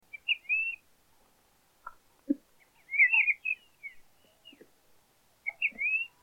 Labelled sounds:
Namaqua Sandgrouse (Pterocles namaqua)
- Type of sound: flight call
- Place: Brandvlei area, Northern Cape, South Africa
- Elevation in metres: 900
- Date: 2018-12-16 04:40